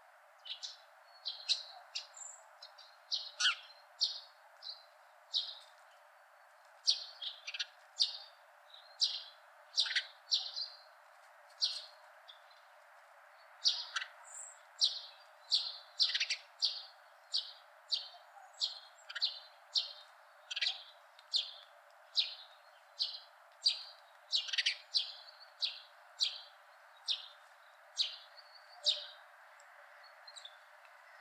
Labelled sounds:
Eurasian Tree Sparrow (Passer montanus)